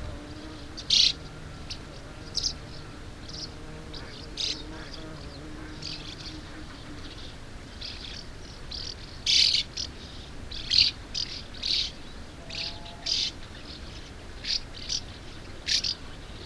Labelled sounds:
Sand Martin (Riparia riparia)